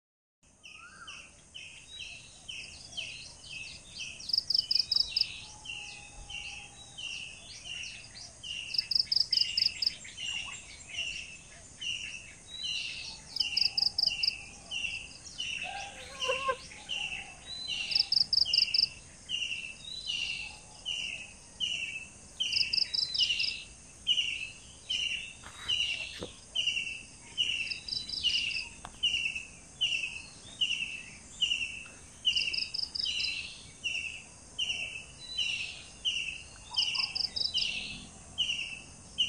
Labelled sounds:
White-throated Kingfisher (Halcyon smyrnensis)
- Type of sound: call, flight call, song
- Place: Ko Siboya, Nuea Khlong District, Krabi, Thailand
- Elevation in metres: 10
- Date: 2022-03-03 07:30